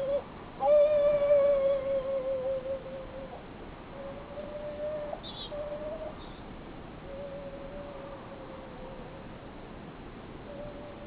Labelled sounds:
Magenta Petrel (Pterodroma magentae)
- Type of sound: call, flight call
- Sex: female, male
- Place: Sweetwater Conservation Covenant, Chatham Island, New Zealand
- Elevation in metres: 240
- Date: 2018-12-11 03:00
- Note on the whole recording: At least a couple of male Chatham Island Taiko circling the colony calling with a single female call at 1:32